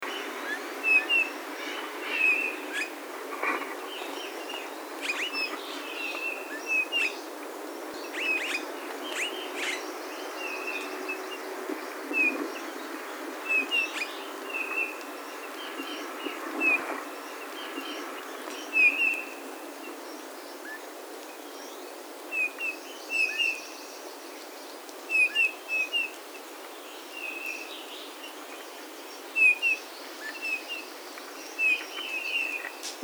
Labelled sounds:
Grey-headed Bullfinch (Pyrrhula erythaca)
- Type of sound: call
- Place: southeast of Balangshan Pass, c3800m, Sichuan, China
- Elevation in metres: 3500
- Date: 2012-06-02 16:00
- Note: Small flock of about 5 birds feeding in low canopy occasionally calling. Possibly more than one individual calling on this cut